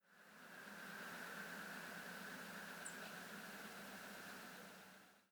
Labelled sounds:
European Robin (Erithacus rubecula)
- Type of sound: nocturnal flight call
- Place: Tychy Hetmańska (near Tychy), Tychy, śląskie, Poland
- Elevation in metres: 260
- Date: 2020-01-27 20:41